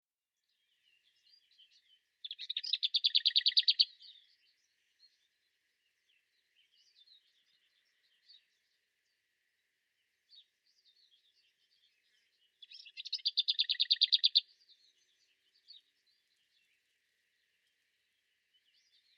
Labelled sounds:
Lesser Whitethroat (Curruca curruca)